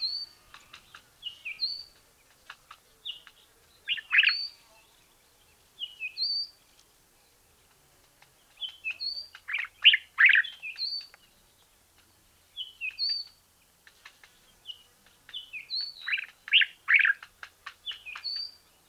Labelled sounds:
Dodson's Bulbul (Pycnonotus dodsoni)
- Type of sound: song